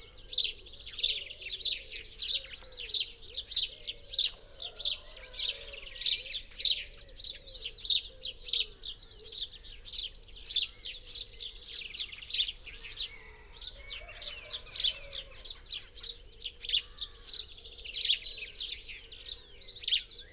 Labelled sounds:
House Sparrow (Passer domesticus)
- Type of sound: call